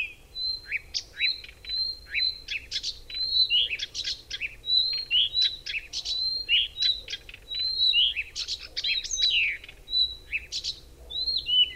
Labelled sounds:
Blyth's Reed Warbler (Acrocephalus dumetorum)